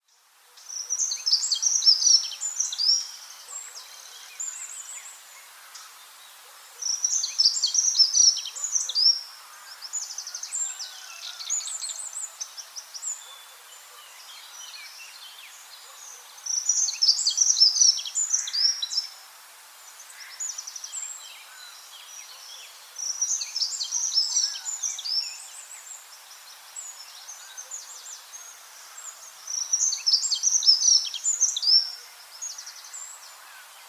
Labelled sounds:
Dunnock (Prunella modularis)
- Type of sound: song
- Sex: male
- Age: adult
- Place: Barco, Guimarães, Braga, Portugal
- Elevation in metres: 140
- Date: 2023-02-26 10:23